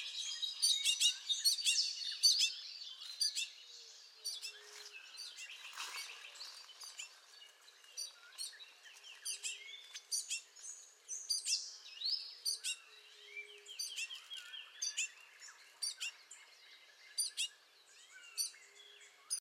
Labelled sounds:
Black-headed Siskin (Spinus notatus)
- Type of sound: call